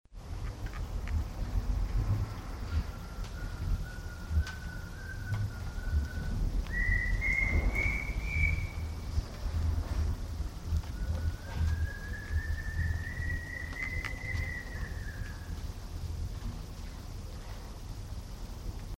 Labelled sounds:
Common Hawk-Cuckoo (Hierococcyx varius)
- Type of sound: call, song
- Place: Jankholi Chitwan, Nepal
- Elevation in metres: 200
- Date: 2017-01-20 06:06